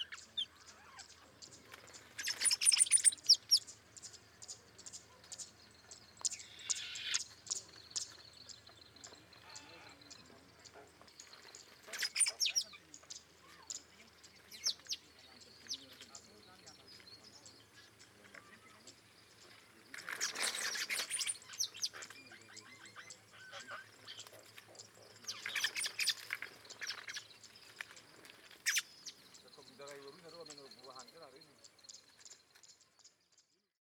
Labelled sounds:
Sakalava Weaver (Ploceus sakalava)
- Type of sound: call
- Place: La Mangrove, Toliara, Madagascar
- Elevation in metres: 0
- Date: 2015-11-07 17:36